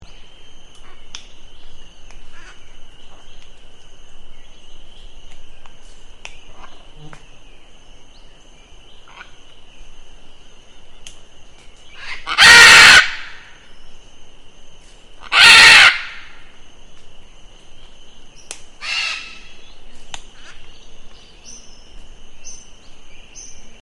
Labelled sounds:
Red-and-green Macaw (Ara chloropterus)
- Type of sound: call
- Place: Cristalino Jungle Lodge, MT, Brazil
- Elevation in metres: 260
- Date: 2011-10-08 07:28
- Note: Pair of birds casually eating fruit in a treetop only 10m up. At the Ilha research station and dormitory near the Cristalino/Teles Pires river junction